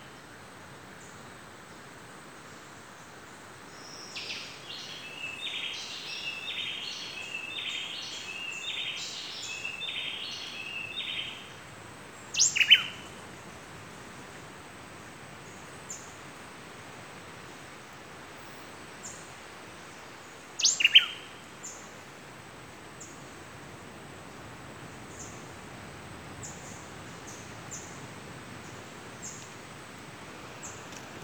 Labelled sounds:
Bay Wren (Cantorchilus nigricapillus)
- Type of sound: song